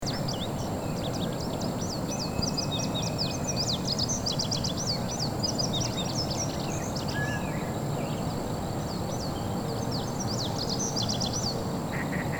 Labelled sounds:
Indigo Bunting (Passerina cyanea)
- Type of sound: song
- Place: Eastside Bosque, So Valley, Bernalillo County, New Mexico, United States
- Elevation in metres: 1500
- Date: 2017-06-19 09:13
- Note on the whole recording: Two males singing in willow swale not far from river. Very hot still morning